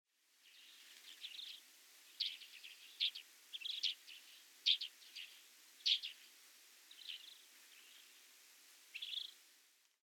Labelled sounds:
Alpine Accentor (Prunella collaris)
- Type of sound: flight call
- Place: La Val·lota, Asturies, Spain
- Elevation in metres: 1700
- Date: 2021-02-28 10:30